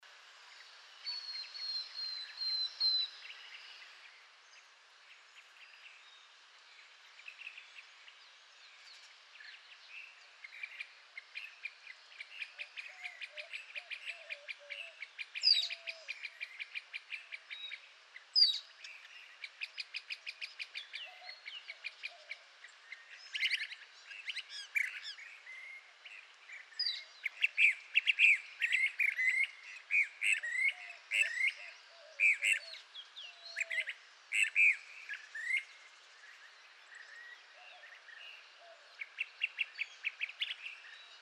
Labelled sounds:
Northern Beardless Tyrannulet (Camptostoma imberbe)
- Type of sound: song
- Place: Presa Chiculi, Rio Yaqui, Sonora, Mexico
- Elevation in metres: 40
- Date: 2018-05-09 06:30